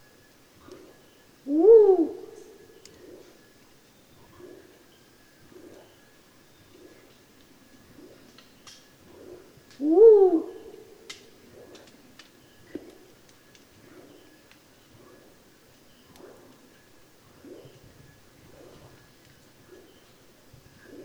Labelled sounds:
African Wood Owl (Strix woodfordii)